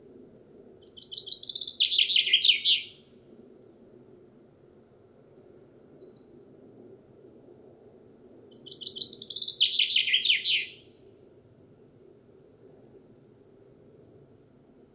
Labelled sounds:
Common Chaffinch (Fringilla coelebs)
- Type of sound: song
- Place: Le Beausset, Var, Provence-Alpes-Côte d'Azur, France
- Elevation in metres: 360
- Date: 2018-03-31 11:00